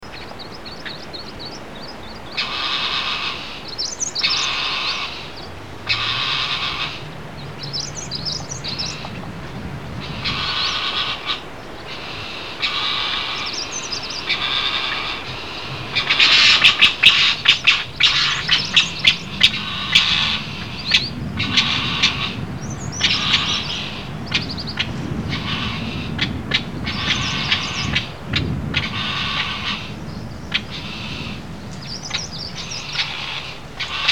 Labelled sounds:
Mountain Bamboo Partridge (Bambusicola fytchii)
- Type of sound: call
- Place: Doi Ang Khang, North Western Thailand, Thailand
- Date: 1997-01-02
- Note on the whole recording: calling birds